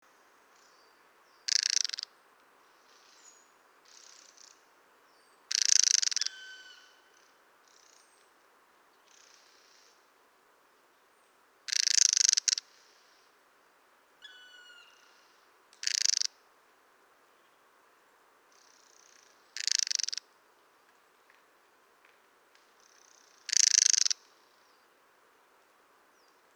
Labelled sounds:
Mistle Thrush (Turdus viscivorus)
- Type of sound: alarm call
- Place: Valdrôme, Drome, Rhone-Alpes, France
- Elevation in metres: 1400
- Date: 2013-11-03 09:00